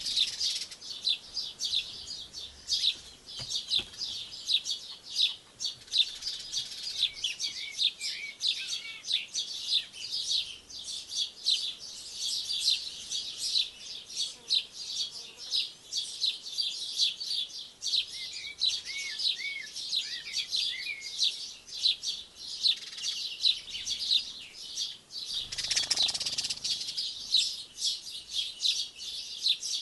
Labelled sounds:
House Sparrow (Passer domesticus)